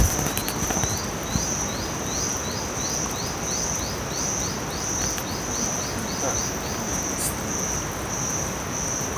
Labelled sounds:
Lanceolated Monklet (Micromonacha lanceolata)
- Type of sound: song
- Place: PNN Tatamá - Cerro Montezuma, Colombia
- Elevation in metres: 1400
- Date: 2016-10-18 15:11